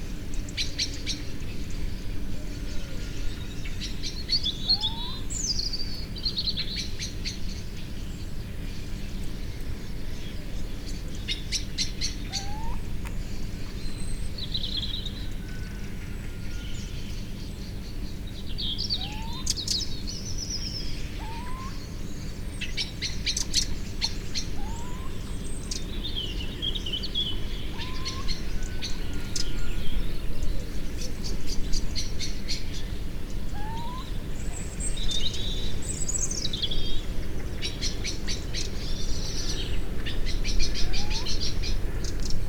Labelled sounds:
Little Owl (Athene noctua)
- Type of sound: call